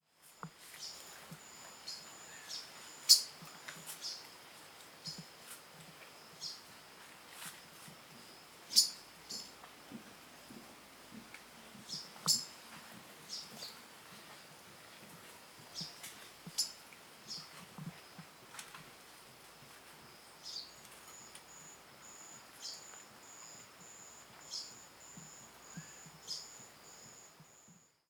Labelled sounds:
Magpie Tanager (Cissopis leverianus)
- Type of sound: call
- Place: Tiraque, Cochabamba, Bolivia
- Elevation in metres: 340
- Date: 2015-09-07 13:30